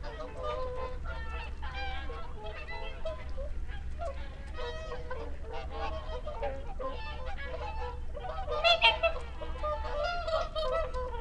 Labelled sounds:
Whooper Swan (Cygnus cygnus)